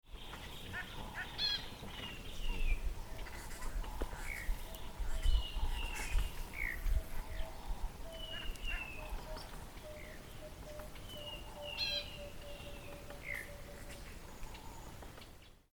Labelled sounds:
Brown-breasted Barbet (Lybius melanopterus)
- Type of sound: call
- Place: Mvuu, Liwonde, Malawi
- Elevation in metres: 480
- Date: 2009-09-09 07:00
- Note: Contact calls by small feeding party